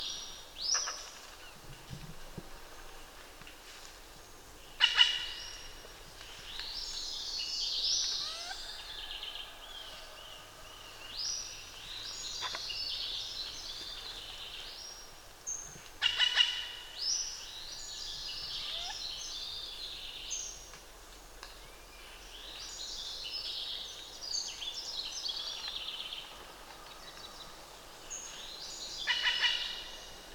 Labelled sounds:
Tufted Jay (Cyanocorax dickeyi)
- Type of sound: song
- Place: Concordia Municipality, Sinaloa, Mexico
- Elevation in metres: 2000
- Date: 2020-07-10 08:00